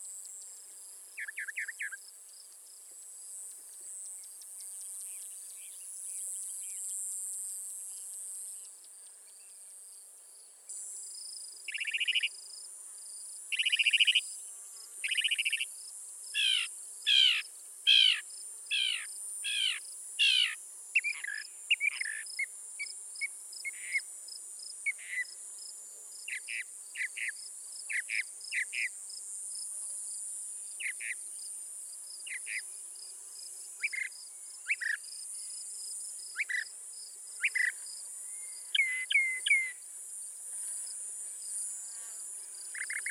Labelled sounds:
Northern Mockingbird (Mimus polyglottos)
- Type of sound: song